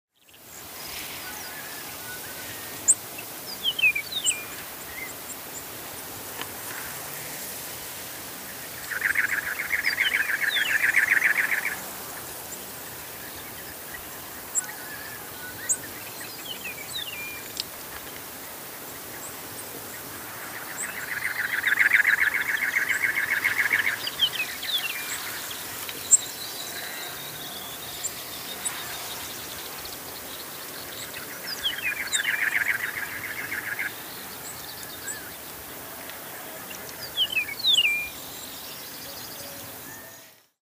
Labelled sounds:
Brewer's Sparrow (Spizella breweri)
- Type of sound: call
- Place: Stateline Road, near Portal, Arizona, United States
- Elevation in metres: 1300
- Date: 2015-05-01 06:58
- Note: flight calls made while perched on fence